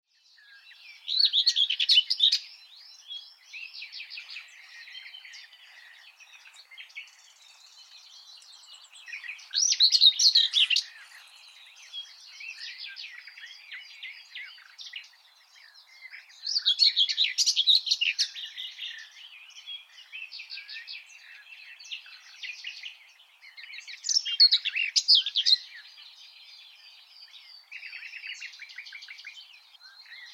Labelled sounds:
Common Whitethroat (Curruca communis)
- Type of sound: song
- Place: K85-Fp10, Meijendel, Wassenaar, ZH, Netherlands
- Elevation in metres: 12
- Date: 2014-05-23 05:20